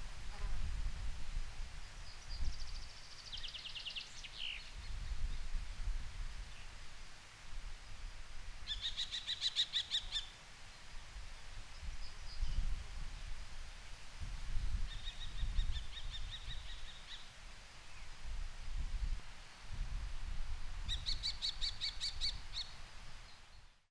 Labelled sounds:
Common Kestrel (Falco tinnunculus)